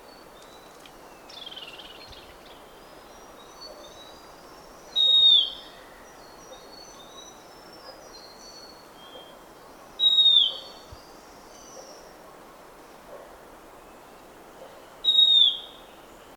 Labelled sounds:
Long-billed Wren-Babbler (Napothera malacoptila)
- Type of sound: song